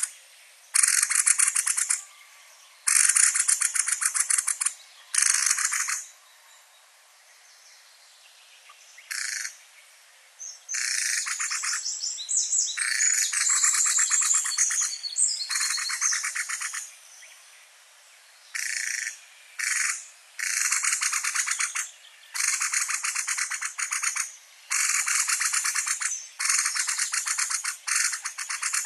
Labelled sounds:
Mistle Thrush (Turdus viscivorus)
- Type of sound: alarm call